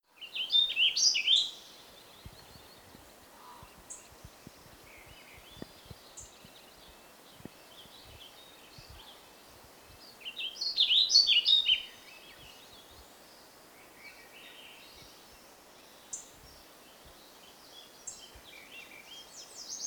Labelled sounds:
Warbling Vireo (Vireo gilvus)
- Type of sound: song
- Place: Tyaughton Lake, British Columbia, Canada
- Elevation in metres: 1000
- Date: 1991-06-23 08:00